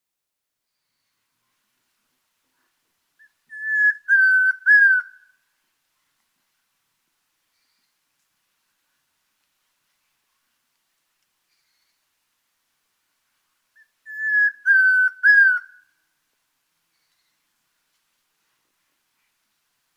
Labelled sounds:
Chestnut-crowned Antpitta (Grallaria ruficapilla)